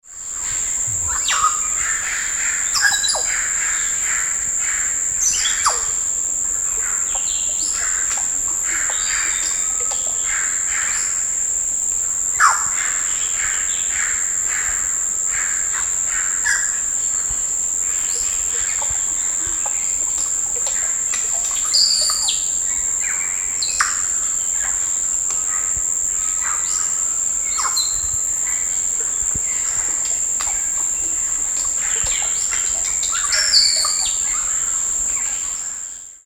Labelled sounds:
Band-tailed Oropendola (Cacicus latirostris)
- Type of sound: song?
- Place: Islandia, across Amazon River from Otorongo Lodge, Loreto, Peru
- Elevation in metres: 85
- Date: 2011-08-07 9:44
- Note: One of several moving with flock mixed with Russet-backed Oropendolas in Cecropia-dominated river island forest